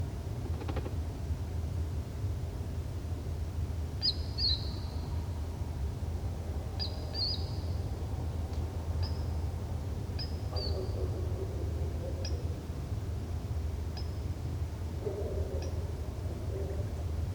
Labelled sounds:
Eurasian Coot (Fulica atra)
- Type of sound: nocturnal flight call
- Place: Les Molières, Essonne, Île-de-France, France
- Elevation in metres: 170
- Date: 2021-02-05 01:30